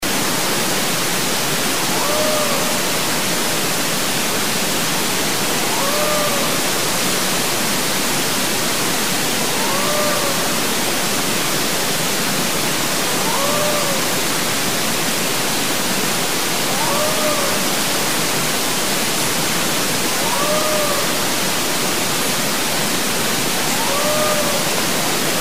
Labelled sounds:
Black-throated Loon (Gavia arctica)
- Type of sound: call, song
- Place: Savonlinna, Nyslott, Southern Savonia, Finland
- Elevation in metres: 90
- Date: 2018-08-24 00:00